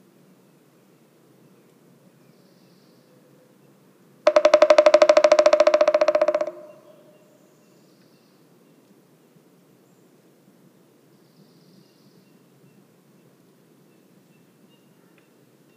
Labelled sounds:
Pileated Woodpecker (Dryocopus pileatus)
- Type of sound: drumming